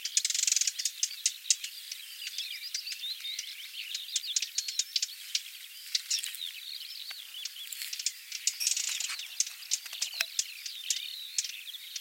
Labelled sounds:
Lesser Whitethroat (Curruca curruca)